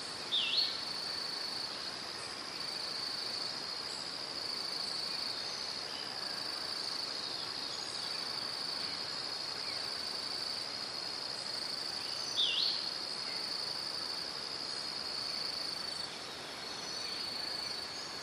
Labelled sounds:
Greenish Elaenia (Myiopagis viridicata)
- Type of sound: call